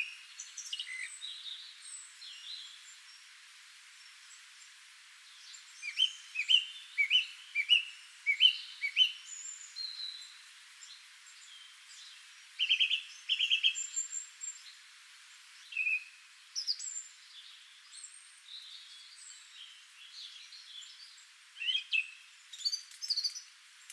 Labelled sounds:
Song Thrush (Turdus philomelos)
- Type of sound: song